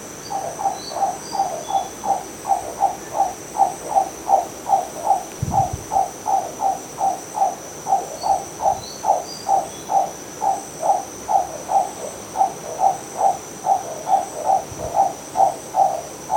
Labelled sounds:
Large-tailed Nightjar (Caprimulgus macrurus)
- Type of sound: call
- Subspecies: bimaculatus
- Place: Kinta District (near Ipoh), Negeri Perak, Malaysia
- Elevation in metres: 60
- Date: 2014-12-01 05:30
- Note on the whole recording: The Large-tailed Nightjar that initially lived in our immediate neighbourhood and, for the past 2 years, has lived in our garden, is probably the bird we have watched the most. Apart from frequent daytime observations, we also get to watch night time behaviour before our bedtime and especially when we have breakfast on our roof in the early mornings (4.30-5.30am). One interesting observation is courtship calls – when the pair is courting they will make low pitched growling calls to each other as part of the bonding process. These are very different from the loud, classical “chock-chock” calls. The mutual-growling-courtship activity can carry on for long periods. In one 50 second continual recording, I counted 120 vocalisations (2.4 per second, counting only the louder partner, recorded at 5.30am). Amplified recording here. You have to listen intently to hear the partner vocalising almost simultaneously in the ‘background’. When the first caller pauses briefly you can hear and identify the other bird’s calls. The sonogram in the post shows how low pitched the calls are at 1-2.5 kHz